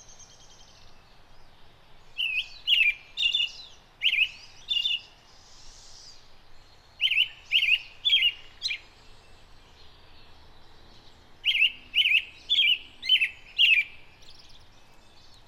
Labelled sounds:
American Robin (Turdus migratorius)
- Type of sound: song